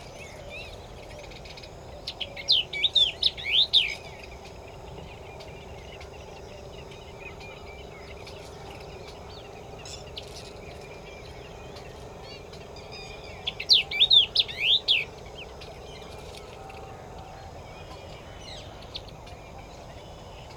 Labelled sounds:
Yellow-eyed Babbler (Chrysomma sinense)
- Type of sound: song